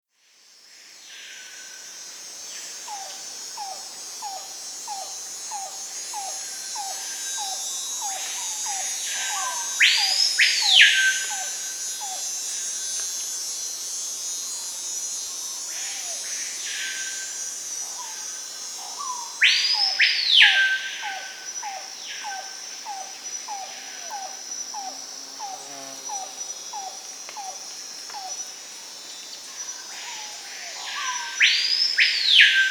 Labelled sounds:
Pearly-breasted Cuckoo (Coccyzus euleri)
- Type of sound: song
- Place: Régina, Montagne tortue, French Guiana
- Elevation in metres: 30
- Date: 2010-09-14
- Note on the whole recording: in response to playback ; the first recording for French Guiana